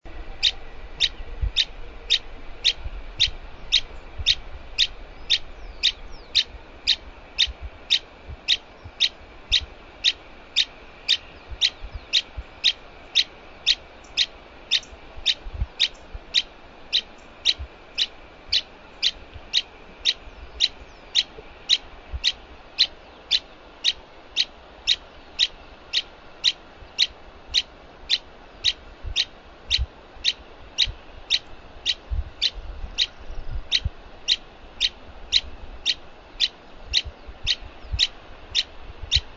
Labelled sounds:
Jalca Tapaculo (Scytalopus frankeae)
- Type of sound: song
- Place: Apaya, Satipo Road, Junin, Peru
- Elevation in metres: 3600
- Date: 2010-02-18